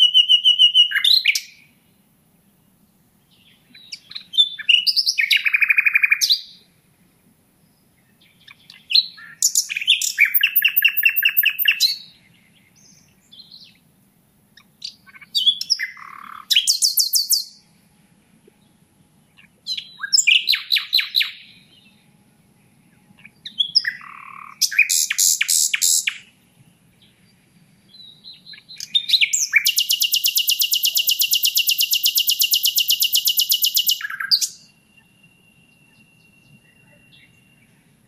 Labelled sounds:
Common Nightingale (Luscinia megarhynchos)
- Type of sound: song